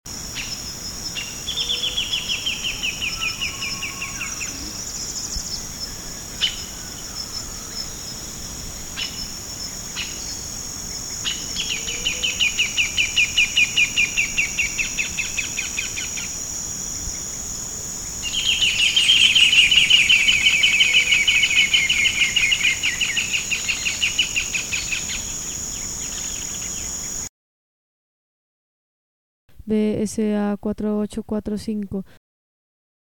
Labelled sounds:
Pale-legged Hornero (Furnarius leucopus)
- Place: SFF Los Colorados, Colombia
- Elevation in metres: 300
- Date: 1996-01-08